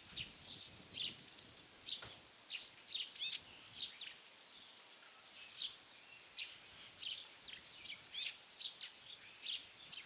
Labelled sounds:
Eurasian Tree Sparrow (Passer montanus)